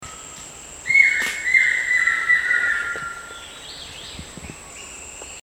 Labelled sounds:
Buff-throated Woodcreeper (Xiphorhynchus guttatus)
- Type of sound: song
- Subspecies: guttatoides
- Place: Rio Chandless - Parque Estadual Chandless, Manoel Urbano - Acre, Brazil
- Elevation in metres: 180
- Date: 2019-05-07 07:00